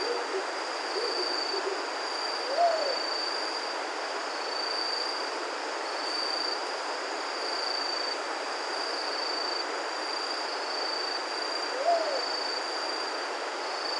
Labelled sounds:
African Wood Owl (Strix woodfordii)
- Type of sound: call